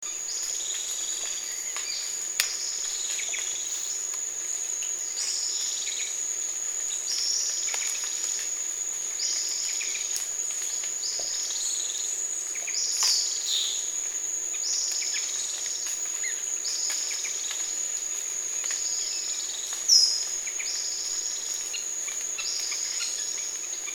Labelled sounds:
White-lored Tyrannulet (Ornithion inerme)
- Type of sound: call
- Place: Belmonte, Bahia, Brazil
- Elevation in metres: 20
- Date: 2017-03-30 07:30